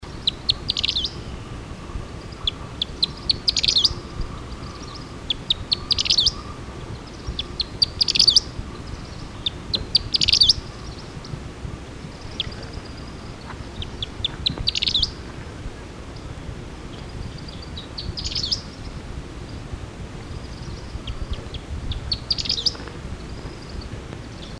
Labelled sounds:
Snowy-throated Kingbird (Tyrannus niveigularis)
- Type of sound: dawn song
- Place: Guayas: Colinas de Engunga, Ecuador
- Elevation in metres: 300
- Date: 1992-07-23 06:09